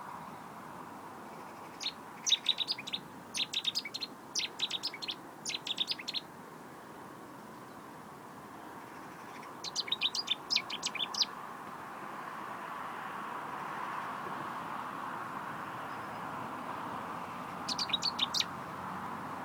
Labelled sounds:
Cetti's Warbler (Cettia cetti)
- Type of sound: song